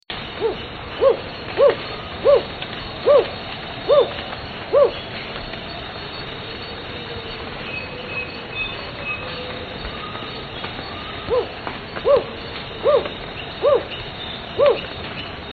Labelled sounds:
Long-tailed Potoo (Nyctibius aethereus)
- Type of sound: song
- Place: Cristalino Jungle Lodge, MT, Brazil
- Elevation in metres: 250
- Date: 2006-10-14 04:50